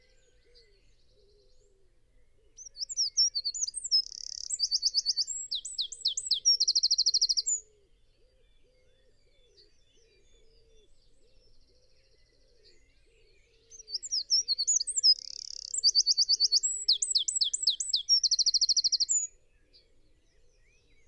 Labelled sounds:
Eurasian Wren (Troglodytes troglodytes)
- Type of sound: song
- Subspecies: troglodytes
- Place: Ryedale District, (near Helperthorpe), North Yorkshire, England, United Kingdom
- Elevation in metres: 80
- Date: 2019-04-30 05:44